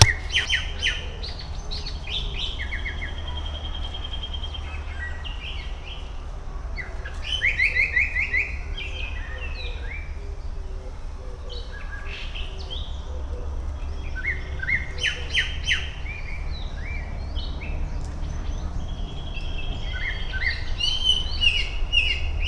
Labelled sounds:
Chinese Blackbird (Turdus mandarinus)
- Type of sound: song
- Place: Meitian Zhou, Wuyuan, Jiangxi Province, China
- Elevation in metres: 80
- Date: 2017-04-23 16:00
- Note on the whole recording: Same individual as in XC379416